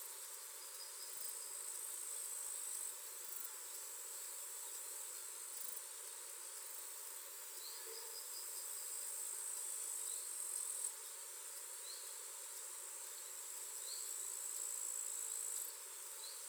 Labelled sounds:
Common Chiffchaff (Phylloscopus collybita)